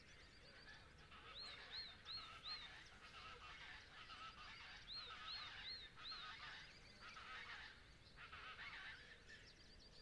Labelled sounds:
Chaco Chachalaca (Ortalis canicollis)
- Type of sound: duet, song, Polioptila dumicola, Aramydes ypecaha
- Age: adult
- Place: Federal Department, Entre Rios, Argentina
- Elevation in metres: 60
- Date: 2021-09-24 06:30